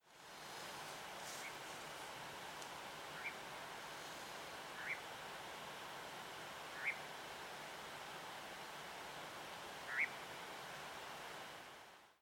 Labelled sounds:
European Nightjar (Caprimulgus europaeus)
- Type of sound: call, flight call
- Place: Gatuzières, Lozère, Occitanie, France
- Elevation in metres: 800
- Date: 2020-06-26 22:00